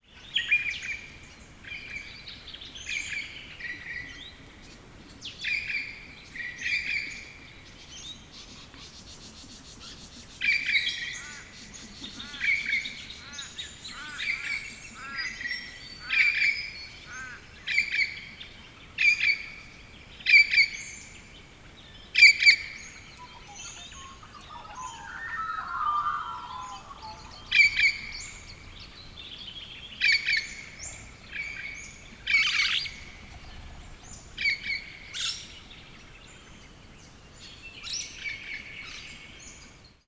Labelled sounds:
Grey Currawong (Strepera versicolor)
- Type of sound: alarm call, call
- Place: Montacute, Adelaide Hills Council, South Australia, Australia
- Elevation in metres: 260
- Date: 2019-04-27 06:00
- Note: Two grey currawongs have a midair altercation (both can be heard calling from 0:00 to 0:16); one of them (lower pitched call) returns to the treetops of the gum trees, the other flies off over the valley along the line of Sixth Creek, calling out loudly as it flies away. (A different, third currawong, with same pitched voice as the one flying off, calls out once at at 0:31.)